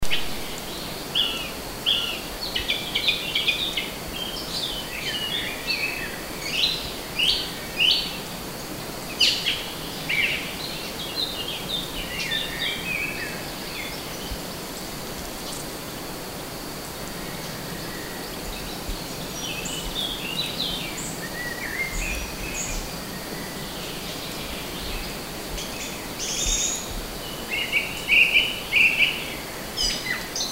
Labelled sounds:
Song Thrush (Turdus philomelos)
- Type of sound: song
- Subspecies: philomelos
- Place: Domaine du Rey, Lignairolles, France
- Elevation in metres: 300
- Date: 2011-05-09